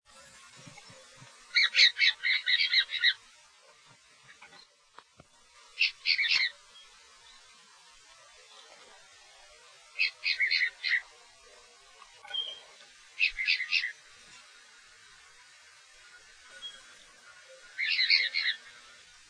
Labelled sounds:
Greater Wagtail-Tyrant (Stigmatura budytoides)
- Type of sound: call, duet
- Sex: female, male
- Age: adult
- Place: Quebrada San Vicente, San Luis, Argentina
- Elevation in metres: 1600
- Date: 1998-07-12 09:00
- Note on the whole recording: Calls of a pair of birds. Found in low shrubs in open native woodland